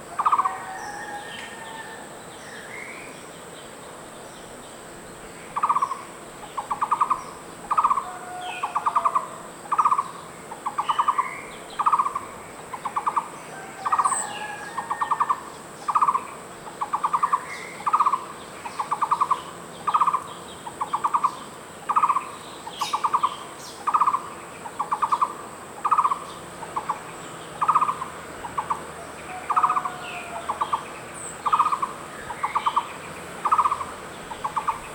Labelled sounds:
Pale Thrush (Turdus pallidus)
- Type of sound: call